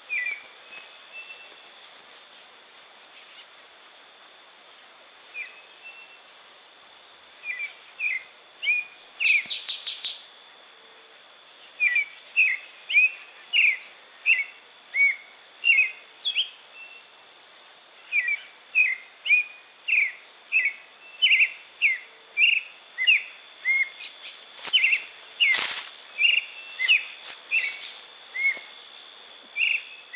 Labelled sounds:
Creamy-bellied Thrush (Turdus amaurochalinus)
- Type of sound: song